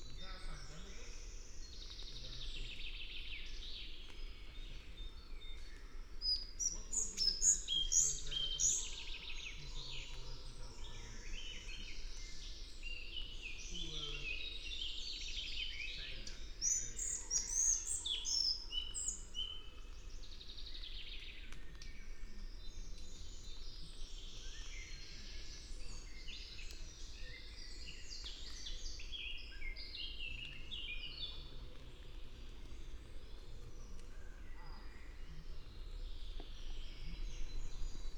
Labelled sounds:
Collared Flycatcher (Ficedula albicollis)